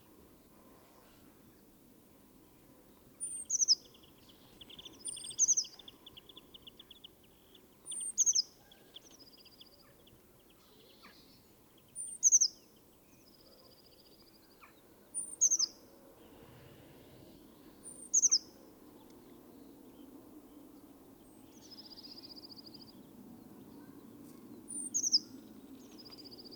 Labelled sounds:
Eurasian Blue Tit (Cyanistes caeruleus)
- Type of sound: song